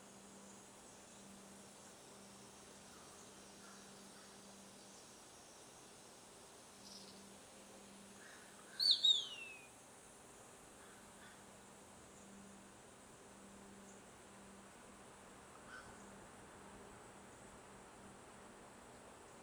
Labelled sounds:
Mississippi Kite (Ictinia mississippiensis)
- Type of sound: call